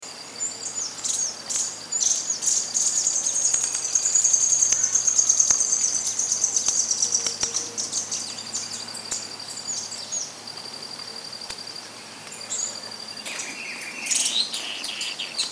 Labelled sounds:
Olive Spinetail (Cranioleuca obsoleta)
- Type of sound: call, song
- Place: Parque Estadual Lago Azul, Campo Mourao, Paraná, Brazil
- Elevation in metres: 700
- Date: 2013-07-13 17:30